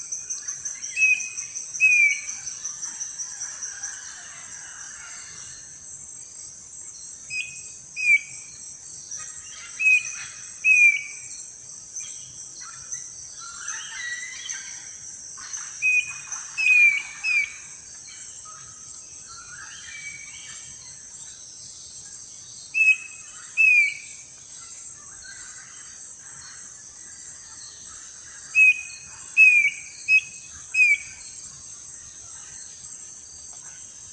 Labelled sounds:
Chestnut-backed Antbird (Poliocrania exsul)
- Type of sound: song